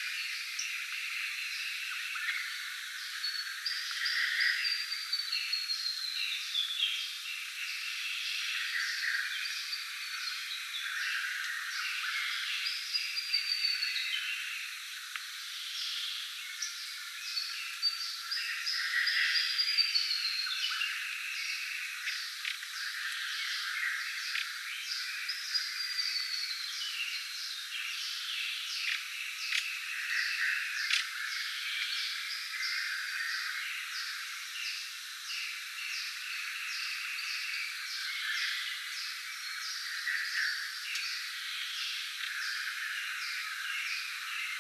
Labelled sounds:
Tanzanian Illadopsis (Illadopsis distans)